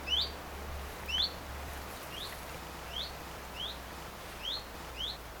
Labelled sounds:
Common Chiffchaff (Phylloscopus collybita)
- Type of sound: call
- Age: adult
- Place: Arrondissement de Brest (near Ushant), Finistere, Brittany, France
- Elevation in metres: 20
- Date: 2021-10-27 16:37